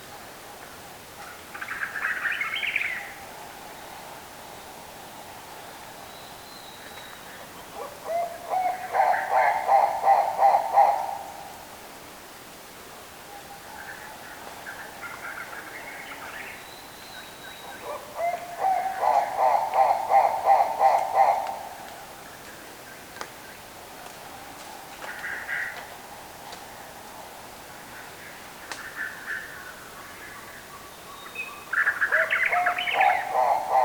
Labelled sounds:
Livingstone's Turaco (Tauraco livingstonii)
- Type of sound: song